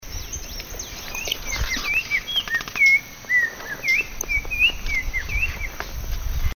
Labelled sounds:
Yellow-backed Oriole (Icterus chrysater)
- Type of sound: song
- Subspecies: giraudii
- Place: Granja Villa Luz / Guadalupe, Huila, Colombia
- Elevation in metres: 900
- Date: 2021-03-20 10:30